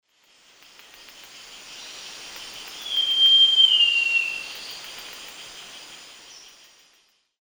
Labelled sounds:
Great Jacamar (Jacamerops aureus)
- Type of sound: song
- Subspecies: penardi
- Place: Esmeraldas: Cooperativa Nueva Aurora, Río Guadero, Ecuador
- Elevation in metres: 320
- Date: 2001-04-21